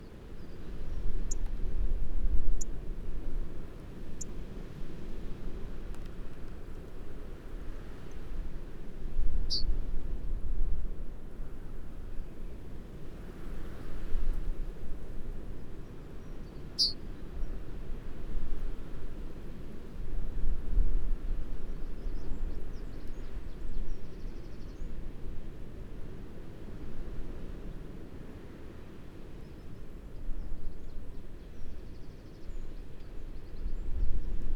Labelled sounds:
Yellowhammer (Emberiza citrinella)
- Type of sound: call
- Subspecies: citrinella
- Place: Ryedale District, (near Helperthorpe), North Yorkshire, England, United Kingdom
- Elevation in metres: 80
- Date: 2021-03-26 07:08